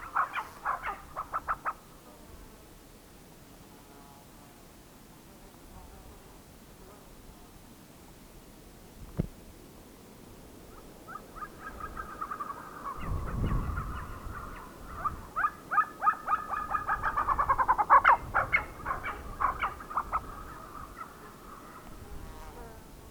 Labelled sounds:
Tibetan Snowcock (Tetraogallus tibetanus)
- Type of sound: call